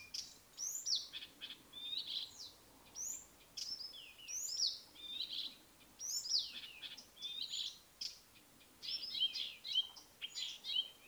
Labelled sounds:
Blyth's Reed Warbler (Acrocephalus dumetorum)
- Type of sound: song